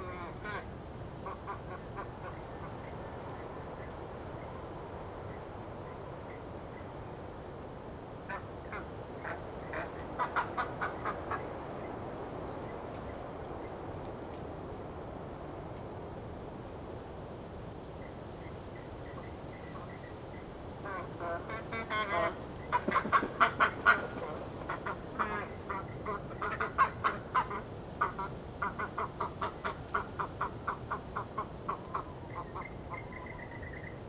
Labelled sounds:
Australian White Ibis (Threskiornis molucca)
- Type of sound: call